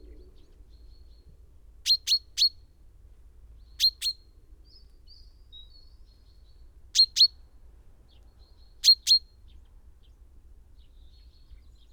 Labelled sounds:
Common Chaffinch (Fringilla coelebs)